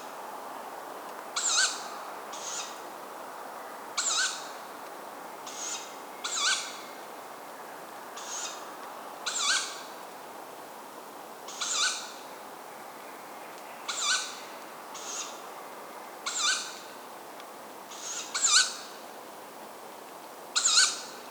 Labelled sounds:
Tawny Owl (Strix aluco)
- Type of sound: begging call